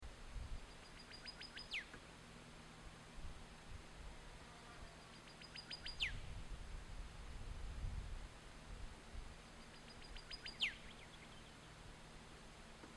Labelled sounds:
Australian Golden Whistler (Pachycephala pectoralis)
- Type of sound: call
- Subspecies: youngi
- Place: Kamarooka State Park, Victoria, Australia
- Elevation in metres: 190
- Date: 2014-11-13 07:00
- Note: I heard this call from low scrub beside a track. It was originally listed as a mystery but was subsequently identified as a Golden Whistler